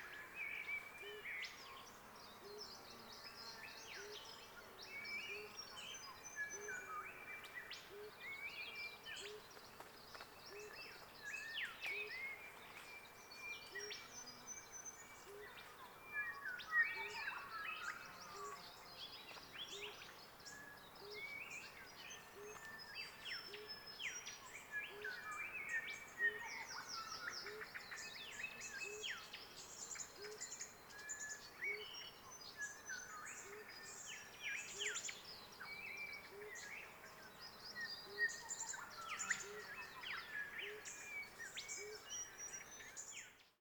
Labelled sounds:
Grey Shrikethrush (Colluricincla harmonica)
- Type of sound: call